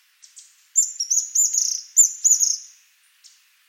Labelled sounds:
Black-capped Tyrannulet (Phyllomyias nigrocapillus)
- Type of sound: song
- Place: Rio Blanco Reserve. Manizales. Caldas, Colombia
- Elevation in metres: 1900
- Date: 2016-12-30 08:30